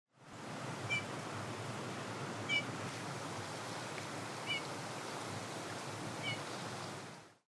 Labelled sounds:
Eurasian Bullfinch (Pyrrhula pyrrhula)
- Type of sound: call
- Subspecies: pyrrhula
- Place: Björn, Uppland, Sweden
- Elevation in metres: 0
- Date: 2011-10-23 10:20
- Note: Trumpet call. Different birds than on XC89061